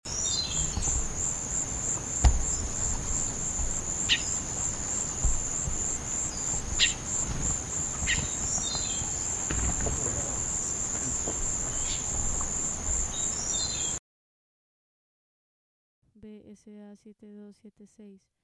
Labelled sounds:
Flame-rumped Tanager (Ramphocelus flammigerus)